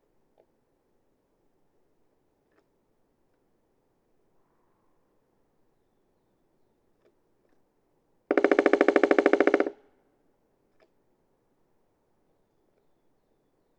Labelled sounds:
Eurasian Three-toed Woodpecker (Picoides tridactylus)
- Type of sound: drumming